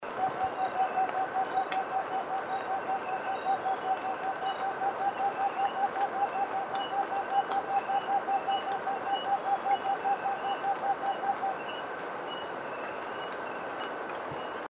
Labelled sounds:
Rufescent Screech Owl (Megascops ingens)
- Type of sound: song
- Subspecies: colombianus
- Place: Otun Quimbaya (HQ/Sendero los Bejucos), Colombia
- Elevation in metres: 1900
- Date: 2014-03-13